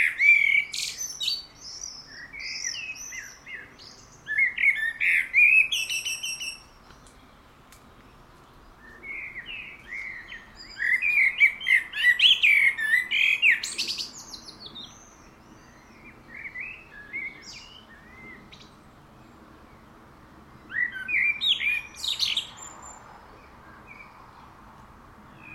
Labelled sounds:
Common Blackbird (Turdus merula)
- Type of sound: song